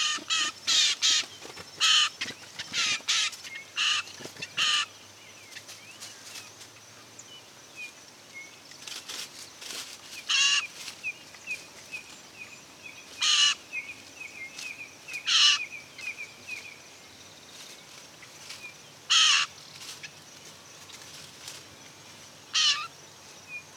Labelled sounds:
Rattling Cisticola (Cisticola chiniana)
- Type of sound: call